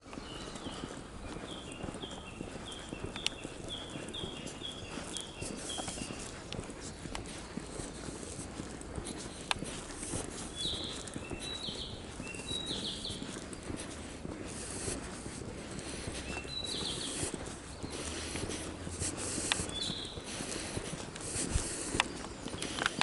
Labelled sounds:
Narcissus Flycatcher (Ficedula narcissina)
- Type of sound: song
- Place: Karuizawa, Kitasaku District, Nagano Prefecture, Japan
- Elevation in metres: 950
- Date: 2018-05-17 12:54